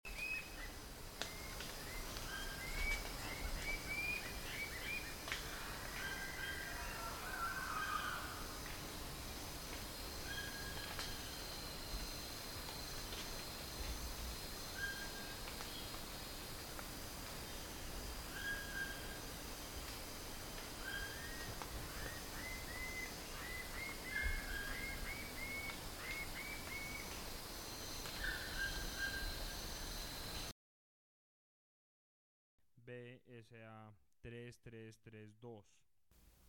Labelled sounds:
Bronzy Jacamar (Galbula leucogastra)